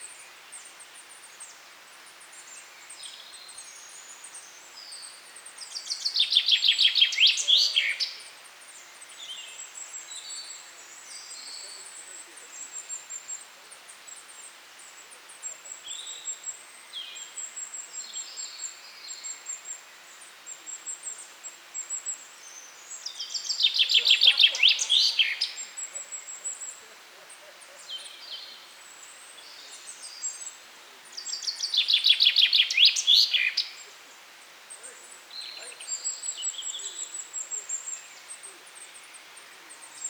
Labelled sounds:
Common Chaffinch (Fringilla coelebs)
- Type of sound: song